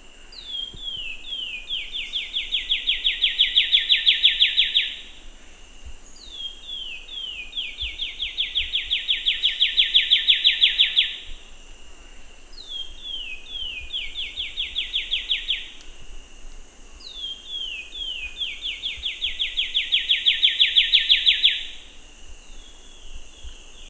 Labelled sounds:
Riverbank Warbler (Myiothlypis rivularis)
- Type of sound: song